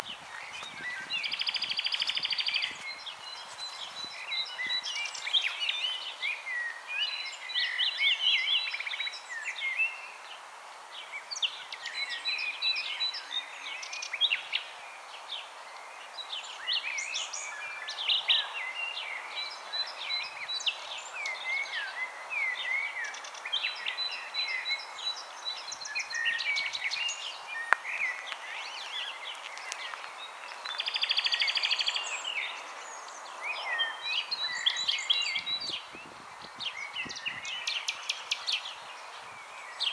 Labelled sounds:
Common Nightingale (Luscinia megarhynchos)
- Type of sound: song
- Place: Uppsala, Uppsala, Uppsala län, Sweden
- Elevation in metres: 30
- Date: 2021-05-14 17:30
- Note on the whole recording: High pass 1 khz